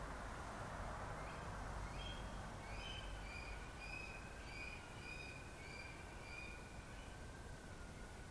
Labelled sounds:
Eurasian Stone-curlew (Burhinus oedicnemus)
- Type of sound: nocturnal flight call
- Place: Saint-Avertin, Indre-et-Loire, Centre-Val de Loire, France
- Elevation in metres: 80
- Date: 2020-04-11 02:02